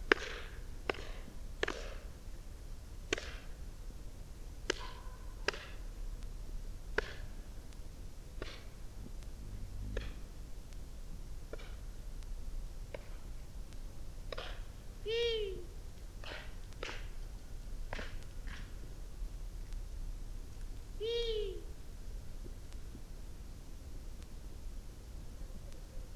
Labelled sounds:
Long-eared Owl (Asio otus)
- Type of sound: call